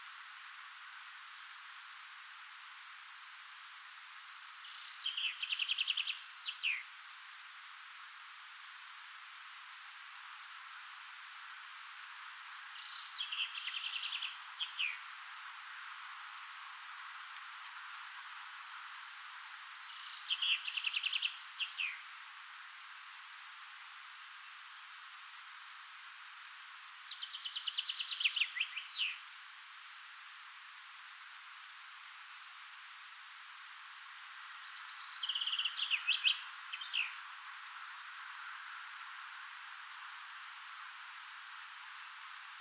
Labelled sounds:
Common Chaffinch (Fringilla coelebs)
- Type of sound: song